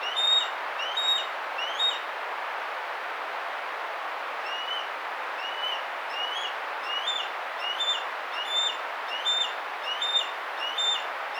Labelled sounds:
Harris's Hawk (Parabuteo unicinctus)